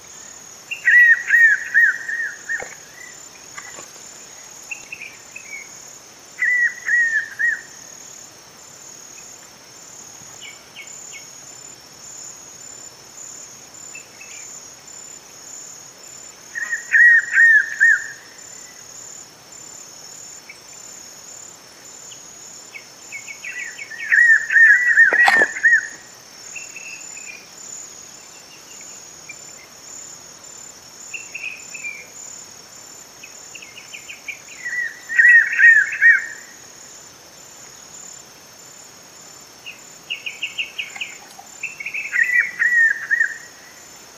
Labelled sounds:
Chaco Puffbird (Nystalus striatipectus)
- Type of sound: song
- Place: Bonito, Mato Grosso do Sul State, Brazil
- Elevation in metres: 500
- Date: 2019-03-05 7:35